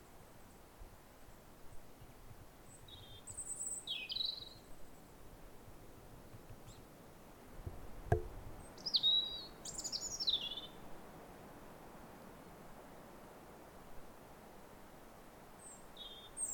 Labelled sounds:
European Robin (Erithacus rubecula)
- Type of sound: song